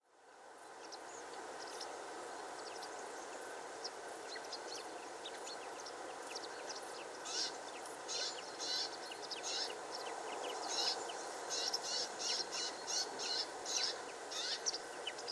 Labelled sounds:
Brambling (Fringilla montifringilla)
- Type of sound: call
- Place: Landsort, Nynäshamn Municipality, Stockholms län, Sweden
- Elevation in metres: 10
- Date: 2021-09-12 05:30
- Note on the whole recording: Passive recording with SM4 just after sunrise, a lot of birds going over on passage